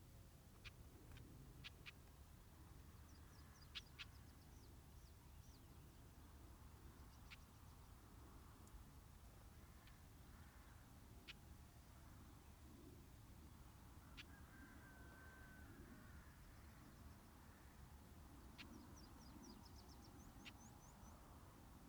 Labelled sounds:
Booted Warbler (Iduna caligata)